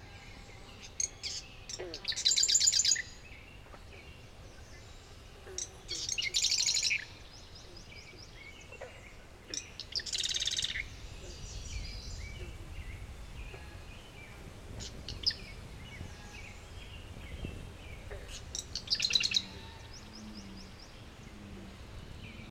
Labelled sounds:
Marsh Wren (Cistothorus palustris)
- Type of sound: song